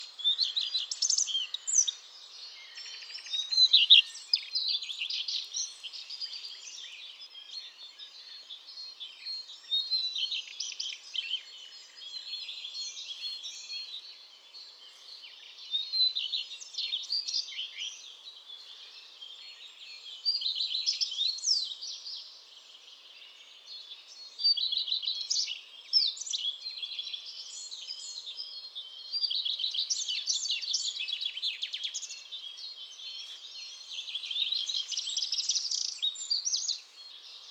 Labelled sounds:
Common Redstart (Phoenicurus phoenicurus)
- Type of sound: mimicry/imitation, song
- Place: Ville-d'Avray, Hauts-de-Seine, Île-de-France, France
- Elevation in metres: 130
- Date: 2020-04-23 07:00
- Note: Imitations including Sardinian Warbler, Bullfinch